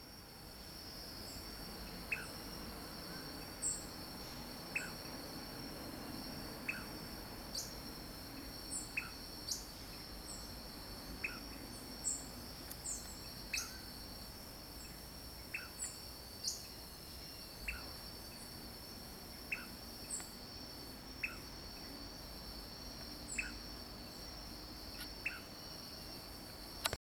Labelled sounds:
Olivaceous Elaenia (Elaenia mesoleuca)
- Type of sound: call
- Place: Alvorada de Minas, Minas Gerais, Brazil
- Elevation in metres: 700
- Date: 2013-05-17 16:00
- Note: Individual viewed on a atlantic forest fragment at afternoon